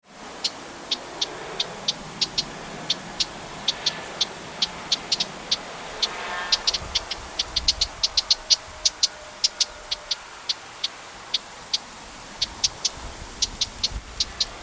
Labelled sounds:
Common Whitethroat (Curruca communis)
- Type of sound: alarm call
- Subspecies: communis
- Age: adult, juvenile
- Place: Send, Surrey, England, United Kingdom
- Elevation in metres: 15
- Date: 2009-07-25 09:30